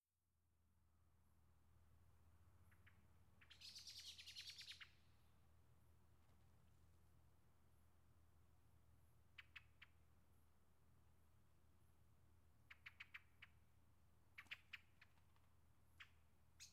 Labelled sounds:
Common Blackbird (Turdus merula)
- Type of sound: alarm call
- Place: Naturpark Stromberg-Heuchelberg, Baden-Württemberg, Germany
- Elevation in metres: 320
- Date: 2016-09-24